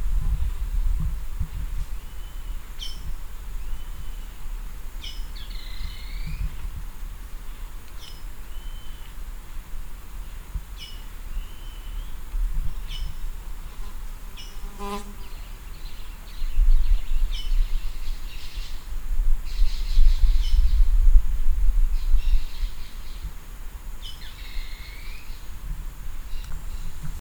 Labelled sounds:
Johannes's Tody-Tyrant (Hemitriccus iohannis)
- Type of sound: call